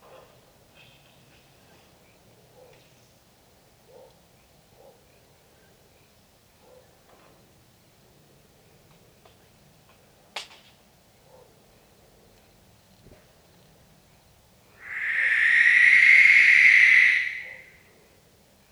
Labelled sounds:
Western Barn Owl (Tyto alba)